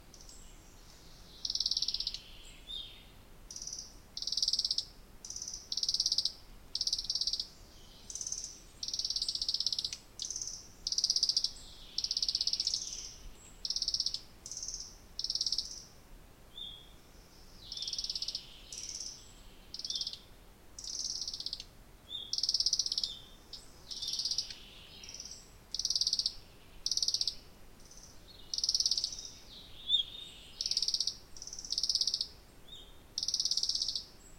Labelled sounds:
Red-breasted Flycatcher (Ficedula parva)
- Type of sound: alarm call
- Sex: male
- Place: Gmina Fredropol, przemyski, Województwo podkarpackie, Poland
- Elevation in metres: 500
- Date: 2017-06-26 19:30